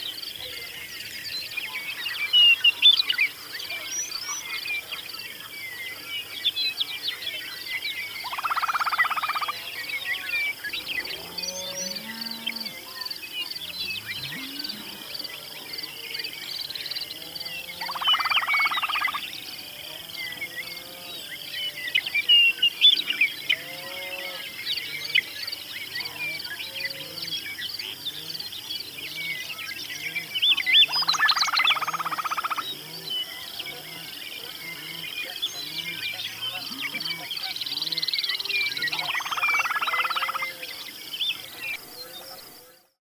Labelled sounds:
Upland Sandpiper (Bartramia longicauda)
- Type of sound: call